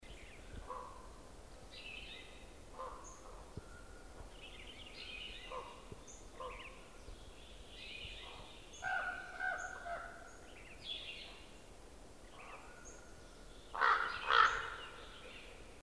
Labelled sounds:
Northern Raven (Corvus corax)
- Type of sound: call
- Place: La Corona Arriba, Sierra San Pedro Martir, Baja California, Mexico
- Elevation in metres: 2500
- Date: 2006-05-10